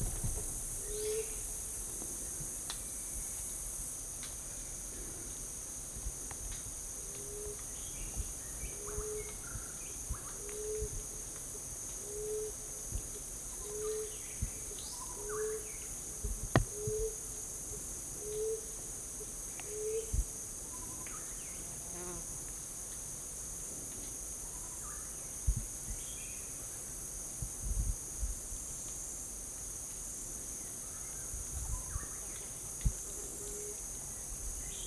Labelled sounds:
Common Emerald Dove (Chalcophaps indica)
- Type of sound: call
- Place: Boeng Char, Sambour, Kratié Province, Cambodia
- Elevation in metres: 60
- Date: 2018-05-14 8:00